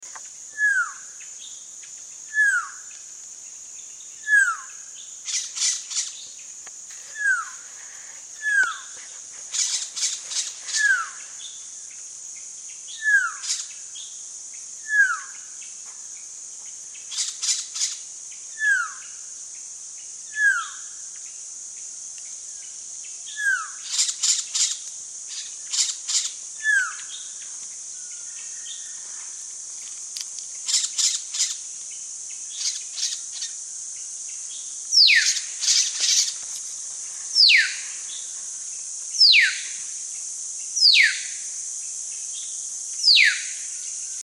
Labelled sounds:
Van Dam's Vanga (Xenopirostris damii)
- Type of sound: call
- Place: Ampijoroa Station, Ankarafonsika NP, Mahajanga Prov., Madagascar
- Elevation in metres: 166
- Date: 2010-11-22 7:19